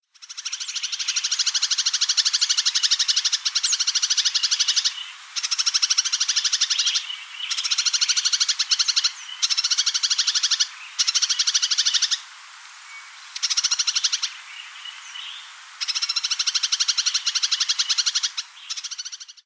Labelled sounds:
Grey Sunbird (Cyanomitra veroxii)
- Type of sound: alarm call
- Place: Shaw Park, Bathurst District, Eastern Cape, South Africa
- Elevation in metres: 70
- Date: 2017-05-18 09:28